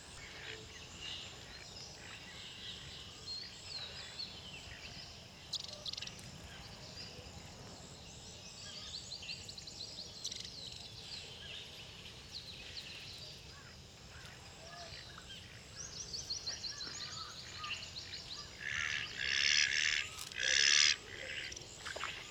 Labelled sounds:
Indian Spot-billed Duck (Anas poecilorhyncha)
- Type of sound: call